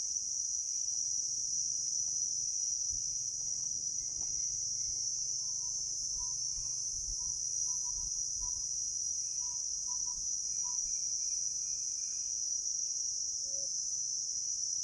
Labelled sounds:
Collared Owlet (Taenioptynx brodiei)